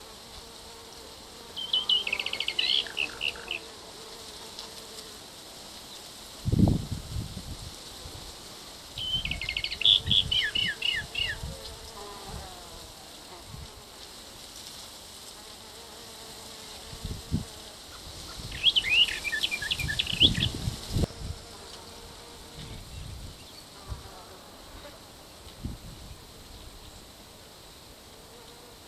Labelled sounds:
Eastern Orphean Warbler (Curruca crassirostris)
- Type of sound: song
- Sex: male
- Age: adult
- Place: Girenica, Kolan, Općina Pag, Zadarska županija, Croatia
- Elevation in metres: 20
- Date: 2019-06-08 09:30